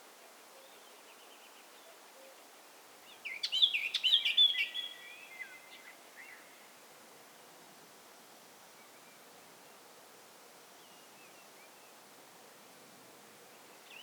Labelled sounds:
Hume's Whitethroat (Curruca althaea)
- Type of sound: song